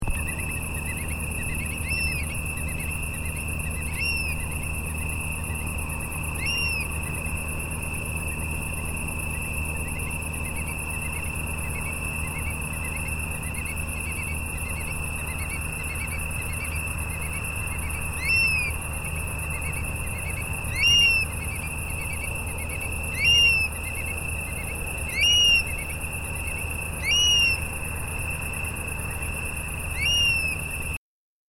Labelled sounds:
Eurasian Stone-curlew (Burhinus oedicnemus)
- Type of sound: call
- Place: near Fessenheim, Haut-Rhin, France
- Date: 2011-08-13 22:15
- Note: no exact location given for protectional reasons; unfortunately many crickets in the foreground